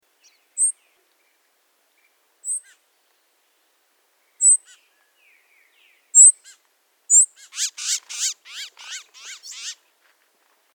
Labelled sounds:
Little Inca Finch (Incaspiza watkinsi)
- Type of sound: call
- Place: Bagua Chica, Amazonas, Peru
- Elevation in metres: 530
- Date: 2010-01-05 07:20
- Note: response to playback of this vocalization was far stronger than that of the song off of Boesman's Peru CD. Calls at the end of the cut given in flight as the bird flew from the top of a tree